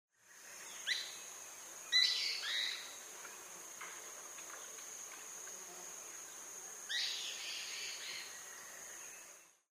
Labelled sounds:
Lesser Kiskadee (Philohydor lictor)